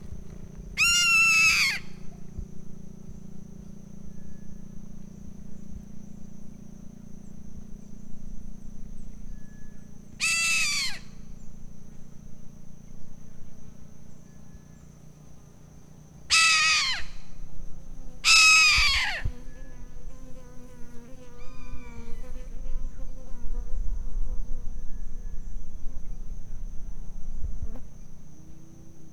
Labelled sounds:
Black Caracara (Daptrius ater)
- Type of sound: song
- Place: c30 km N of Guayaramerin, Beni, BO, Bolivia
- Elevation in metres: 150
- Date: 2005-10-15 07:15
- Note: Habitat: Short stature dry forest. Weather: Overcast